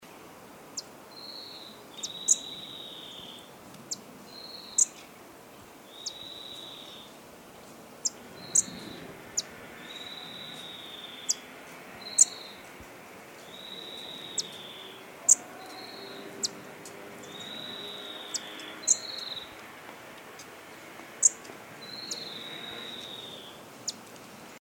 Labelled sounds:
Black-throated Bushtit (Aegithalos concinnus)
- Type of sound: call
- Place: Xi Shan, Kunming, China
- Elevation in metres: 2025
- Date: 2008-05-20 10:45
- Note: Foraging calls. Some filter applied to mitigate background noise